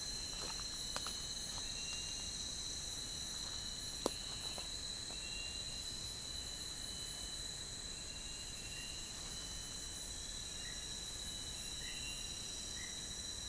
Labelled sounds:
Blue-eared Barbet (Psilopogon duvaucelii)
- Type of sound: call
- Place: Kecamatan Sarolangun, Kabupaten Sarolangun, Jambi, Indonesia
- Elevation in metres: 50
- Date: 2015-05-13 08:00